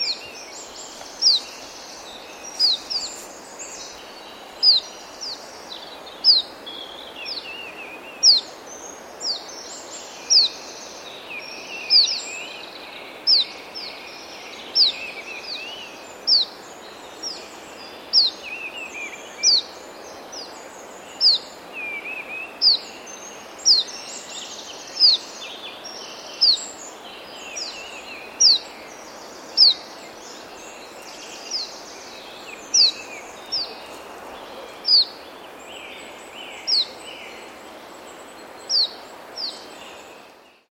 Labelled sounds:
Iberian Chiffchaff (Phylloscopus ibericus)
- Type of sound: call